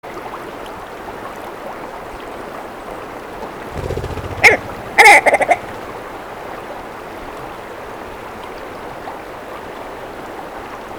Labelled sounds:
Willow Ptarmigan (Lagopus lagopus)
- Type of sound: song
- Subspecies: koreni
- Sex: male
- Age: adult
- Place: Khonuu, Momskiy Natsional'nyy Ulus, Respublika Sakha (Yakutiya), Russian Federation
- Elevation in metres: 200
- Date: 2021-06-06 22:00